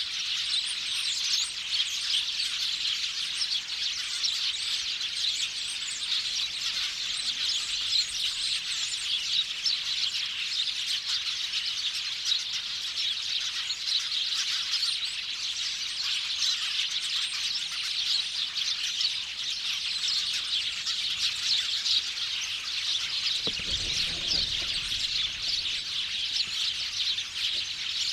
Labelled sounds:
Eurasian Tree Sparrow (Passer montanus)